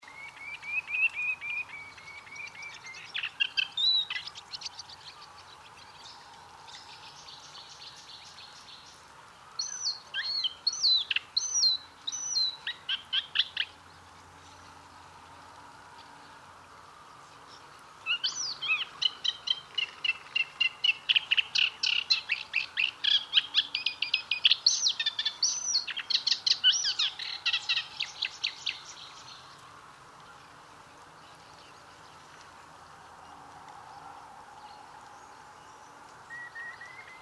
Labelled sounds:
Moustached Warbler (Acrocephalus melanopogon)
- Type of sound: song
- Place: Embassament d'Utxesa-Secà, Segrià, Catalunya, Spain
- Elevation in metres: 150
- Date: 2018-03-31 12:00